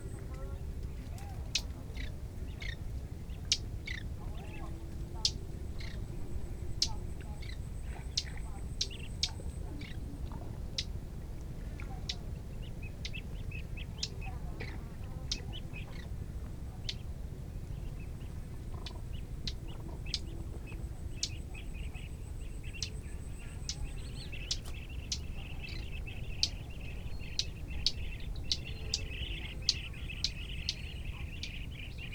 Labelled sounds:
Dusky Warbler (Phylloscopus fuscatus)
- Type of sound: call
- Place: Phnom Krom rice fields, Cambodia
- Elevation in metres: 10
- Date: 2012-01-22 10:48